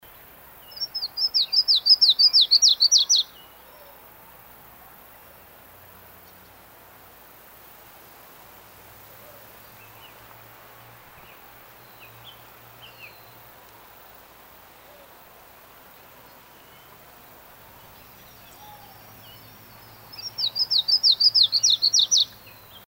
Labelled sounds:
Yellow-throated Warbler (Setophaga dominica)
- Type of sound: song
- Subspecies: albilora
- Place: Garner State Park, Uvalde Co., Texas, United States
- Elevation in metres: 420
- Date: 2013-06-28 16:30
- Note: In a stand of pines next to the river. After playback of XC141566. Sounds different from ones that we get here in the east